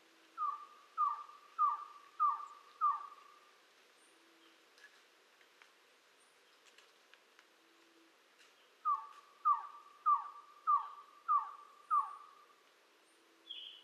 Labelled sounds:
Mountain Trogon (Trogon mexicanus)
- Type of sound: song